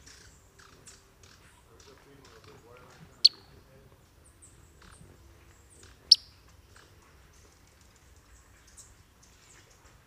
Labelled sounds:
Snowy-throated Kingbird (Tyrannus niveigularis)
- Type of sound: call